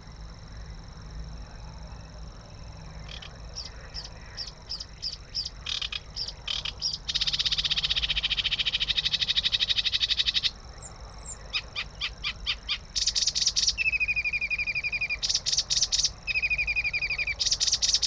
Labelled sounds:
Sedge Warbler (Acrocephalus schoenobaenus)
- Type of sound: song